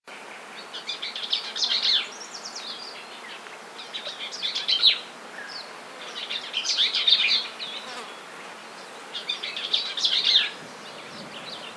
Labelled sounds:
Bell's Vireo (Vireo bellii)
- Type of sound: song
- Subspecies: arizonae
- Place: Cherry Creek, Gila County, Arizona, United States
- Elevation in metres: 800
- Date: 2015-05-01 10:45